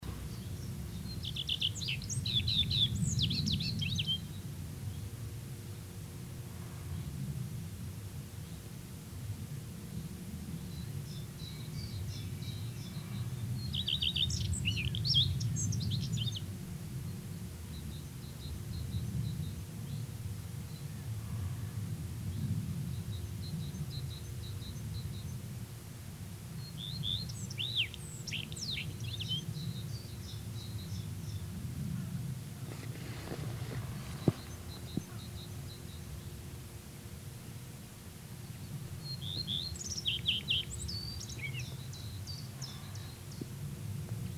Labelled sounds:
Common Redstart (Phoenicurus phoenicurus)
- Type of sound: song
- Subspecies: phoenicurus
- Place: Hallands Väderö, Sweden
- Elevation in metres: 10
- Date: 2011-05-03 10:30